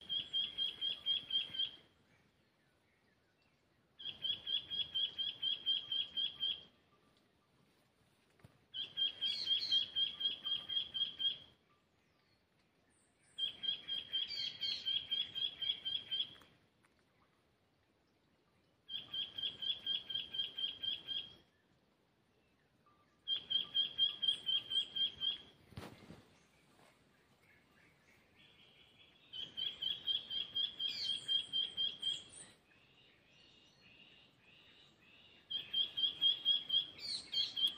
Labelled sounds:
Black-collared Apalis (Oreolais pulcher)
- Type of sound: song
- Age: adult
- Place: Gatamaiyu Forest Reserve, Kiambu County, Kenya
- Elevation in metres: 2300
- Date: 2023-01-10 10:06
- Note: on top of a small bushe near the forest trail